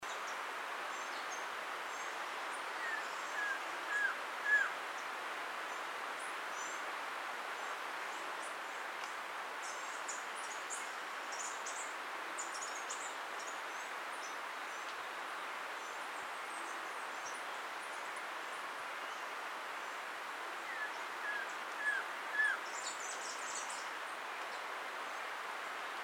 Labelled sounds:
Masked Trogon (Trogon personatus)
- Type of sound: song
- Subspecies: personatus
- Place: Reserva Acaime, vereda Quindio, Quindio, Colombia
- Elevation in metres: 3700
- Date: 1998-12-13 07:09